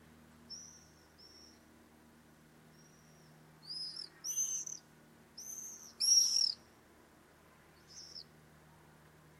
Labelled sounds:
Common Swift (Apus apus)
- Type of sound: call
- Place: Berlin-Kreuzberg, Germany
- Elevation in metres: 40
- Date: 2022-07-20 09:55